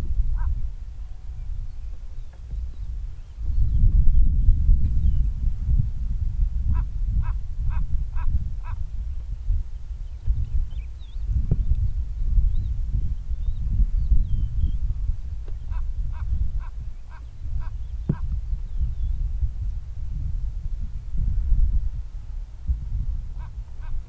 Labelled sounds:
Northern Raven (Corvus corax)
- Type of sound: call